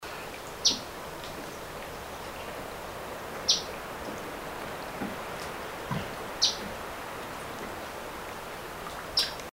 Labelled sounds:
Mangrove Warbler (Setophaga petechia)
- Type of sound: call
- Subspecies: xanthotera
- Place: La Ensenada, Costa Rica
- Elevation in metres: 10
- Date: 2014-01-15 09:00